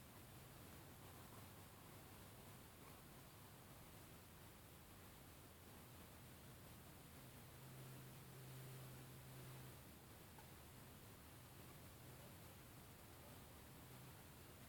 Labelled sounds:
Cream-colored Courser (Cursorius cursor)
- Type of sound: alarm call